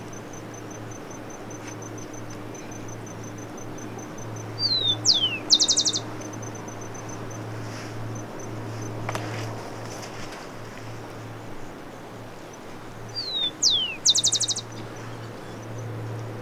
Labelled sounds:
Rufous-collared Sparrow (Zonotrichia capensis)
- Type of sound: song